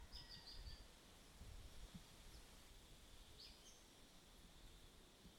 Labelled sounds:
Cardinal Myzomela (Myzomela cardinalis)
- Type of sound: call
- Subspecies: cardinalis
- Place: Nusemetu conservation area, Vanuatu
- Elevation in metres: 240
- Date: 2020-09-12 08:30